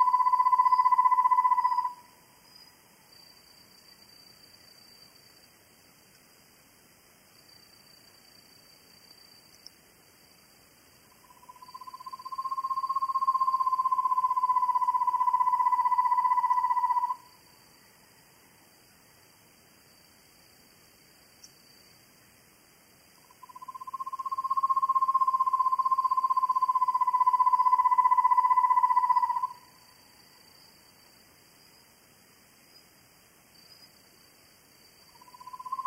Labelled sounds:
Buff-fronted Owl (Aegolius harrisii)
- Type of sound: song